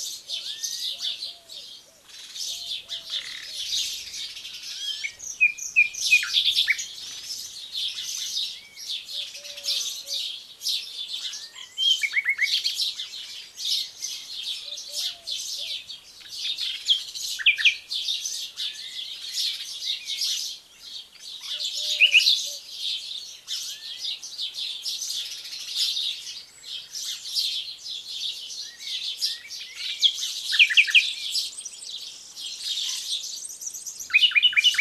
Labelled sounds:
House Sparrow (Passer domesticus)